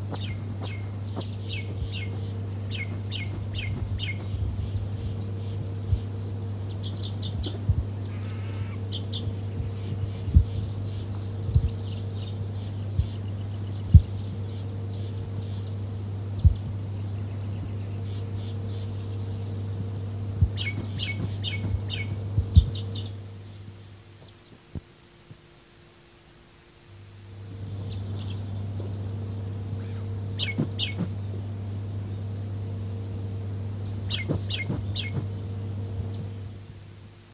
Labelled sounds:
Large Tree Finch (Camarhynchus psittacula)
- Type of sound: song